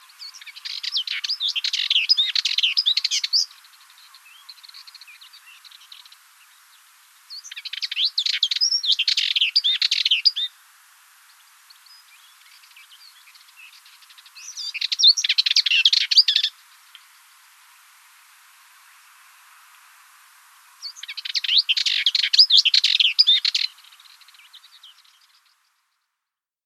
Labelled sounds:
Sardinian Warbler (Curruca melanocephala)
- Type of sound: song
- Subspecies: melanocephala
- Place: Cabras, Provincia di Oristano, Sardegna, Italy
- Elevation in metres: 20
- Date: 2017-05-14 07:30